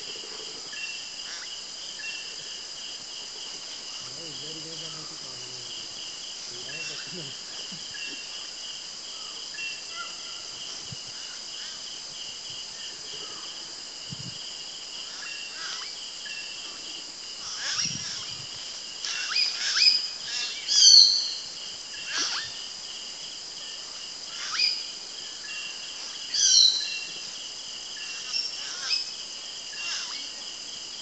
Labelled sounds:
Southern Hill Myna (Gracula indica)
- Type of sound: call